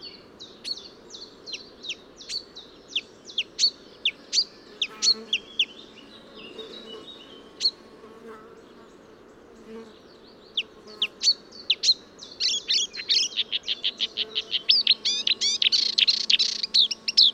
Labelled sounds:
Marsh Warbler (Acrocephalus palustris)
- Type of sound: song